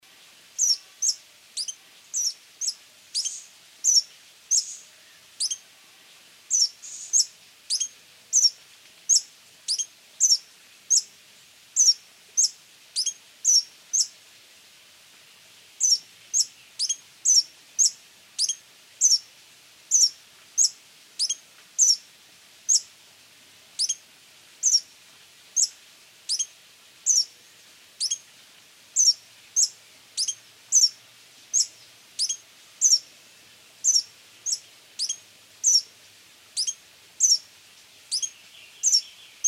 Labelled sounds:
Scale-throated Hermit (Phaethornis eurynome)
- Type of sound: song
- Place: Monte Verde, Camanducaia, Minas Gerais, Brazil
- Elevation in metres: 1550
- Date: 2018-09-01 17:00
- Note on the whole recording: DCB 749-18